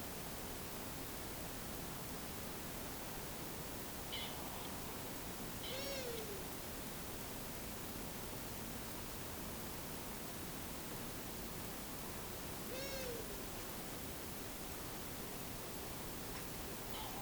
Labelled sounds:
Grey Partridge (Perdix perdix)